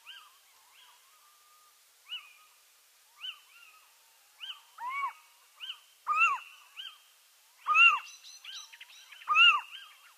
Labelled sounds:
Little Owl (Athene noctua)